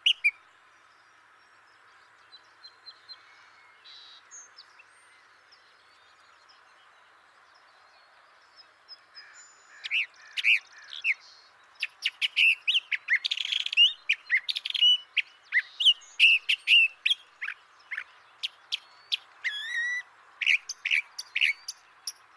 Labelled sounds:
California Thrasher (Toxostoma redivivum)
- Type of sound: song